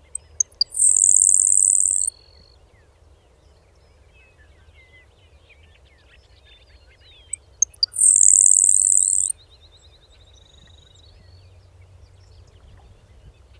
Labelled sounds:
Grasshopper Sparrow (Ammodramus savannarum)
- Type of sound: song